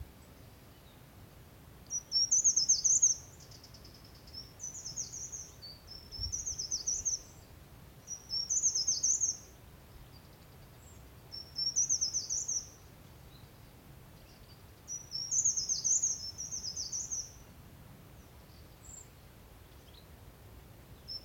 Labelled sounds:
Short-toed Treecreeper (Certhia brachydactyla)
- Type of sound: song
- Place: Monte Gordo, Vila Real de Santo António, Faro District, Portugal
- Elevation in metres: 0
- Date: 2022-02-12 12:30